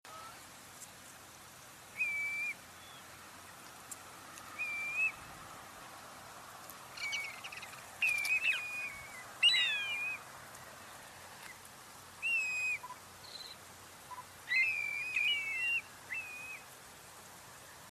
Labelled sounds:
Grey Plover (Pluvialis squatarola)
- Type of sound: call
- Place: PN Ria Formosa--salinas do Ramalhete (near Faro), Faro, Faro, Portugal
- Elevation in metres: 0
- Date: 2018-08-27 18:50